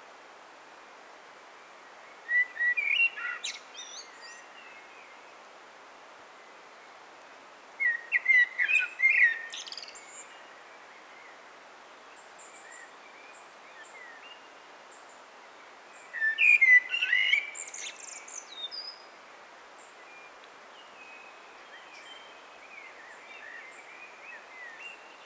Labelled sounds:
Common Blackbird (Turdus merula)
- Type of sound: song